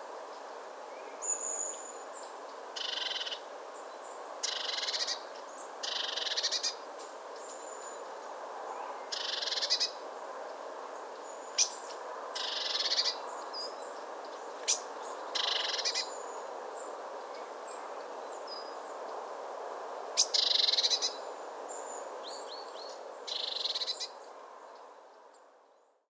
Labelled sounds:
Great Tit (Parus major)
- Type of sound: call